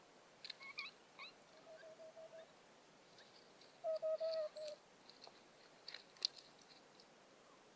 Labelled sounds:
Boreal Owl (Aegolius funereus)
- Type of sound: begging call, food transferring in the nest
- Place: Stolowe Mts. National Park, Kłodzko County, Lower Silesian Voivodeship, Poland
- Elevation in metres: 700
- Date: 2017-06-19 2:40